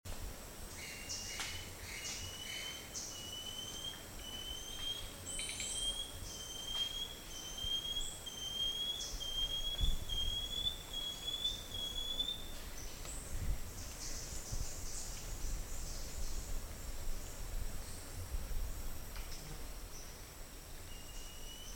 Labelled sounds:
Banded Antbird (Dichrozona cincta)
- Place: PNN Chiribiquete, sararamano, Colombia
- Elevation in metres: 350
- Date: 2000-01-04